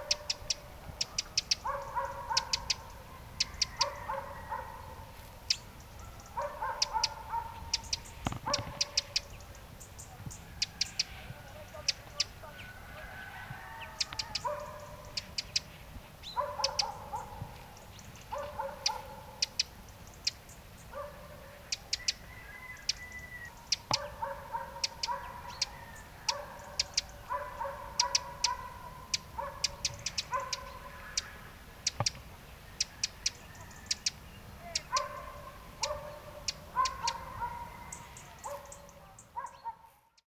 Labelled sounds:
Eurasian Wren (Troglodytes troglodytes)
- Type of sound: call